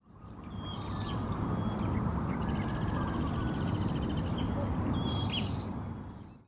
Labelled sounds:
Sunda Pygmy Woodpecker (Yungipicus moluccensis)
- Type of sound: song
- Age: juvenile
- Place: Jeram, Selangor, Malaysia
- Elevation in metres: 0
- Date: 2022-11-23 08:00